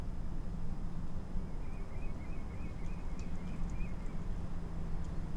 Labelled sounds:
Common Redshank (Tringa totanus)
- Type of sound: nocturnal flight call, song
- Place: Dunkerque, Nord, Hauts-de-France, France
- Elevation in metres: 10
- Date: 2023-04-10 03:53